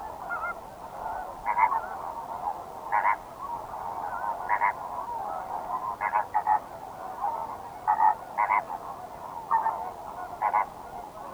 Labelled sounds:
Greater Flamingo (Phoenicopterus roseus)
- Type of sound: call